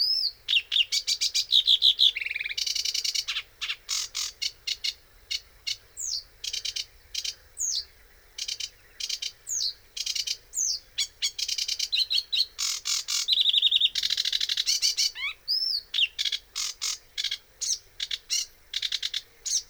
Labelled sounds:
Sedge Warbler (Acrocephalus schoenobaenus)
- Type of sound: song